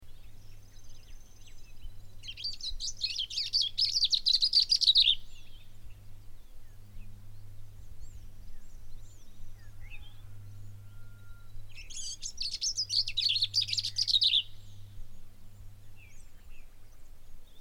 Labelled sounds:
Cape Grassbird (Sphenoeacus afer)
- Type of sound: song
- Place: Sphinx, above Monk's Cowl, Drakensberg, KwaZulu-Natal, South Africa
- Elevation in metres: 1700
- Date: 2015-11-21 08:00
- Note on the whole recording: Calling in tangled ferns, secondary growth and tall grass on slope of a mountain, below hiking trail leading to Sphinx rock. Part of a longer sequence